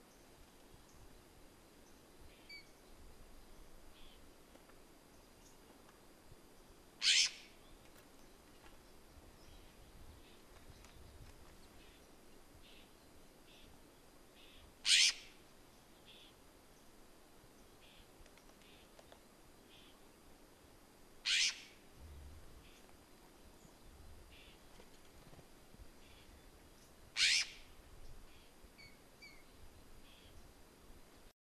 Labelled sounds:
Sharp-shinned Hawk (Accipiter striatus)
- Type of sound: call